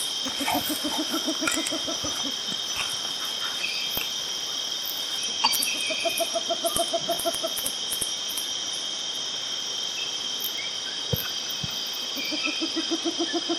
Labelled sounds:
Black-banded Owl (Strix huhula)